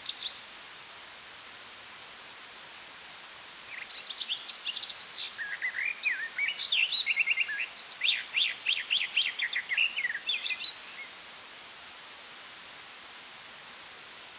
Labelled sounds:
Garden Warbler (Sylvia borin)
- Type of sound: song